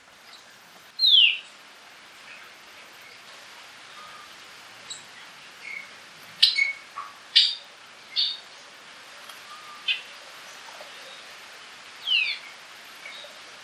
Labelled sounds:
Variable Oriole (Icterus pyrrhopterus)
- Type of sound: call
- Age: juvenile
- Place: Reserva do Setor Sítio de Recreio Caraíbas-Goiânia, Goiás, Brazil
- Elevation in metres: 750
- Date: 2022-05-25 11:57